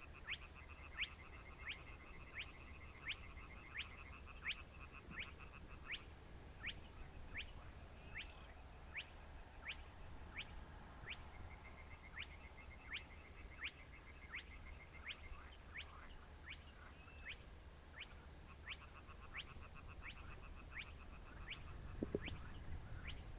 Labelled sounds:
Spotted Crake (Porzana porzana)
- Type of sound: song